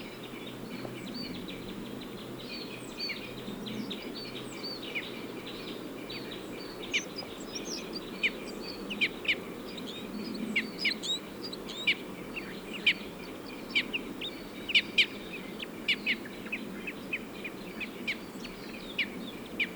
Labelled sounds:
Red Crossbill (Loxia curvirostra)